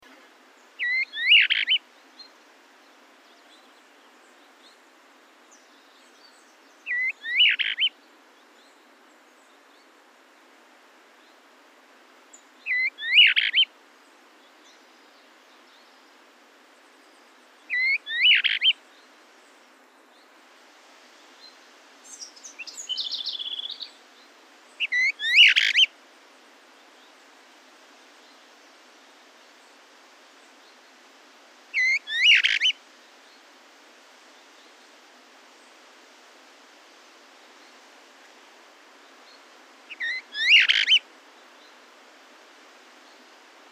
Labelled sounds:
Highland Elaenia (Elaenia obscura)
- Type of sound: song
- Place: Rio Inambari below Sandia, Puno, Peru
- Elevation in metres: 1800
- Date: 2009-11-06 06:20